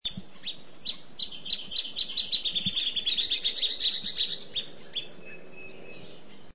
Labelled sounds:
Lesser Woodcreeper (Xiphorhynchus fuscus)
- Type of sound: song
- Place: Ubatuba, Corcovado, Brazil